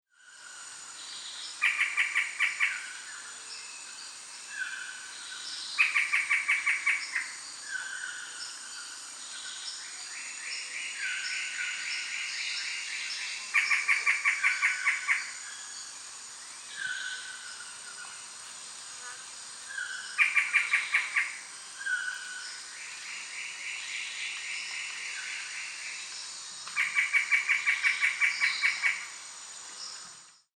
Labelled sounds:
Black-hooded Antshrike (Thamnophilus bridgesi)
- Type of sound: call
- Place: Esquinas lodge, Piedras Blancas NP, Puntarenas, Costa Rica
- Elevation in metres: 100
- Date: 2010-03-21 10:30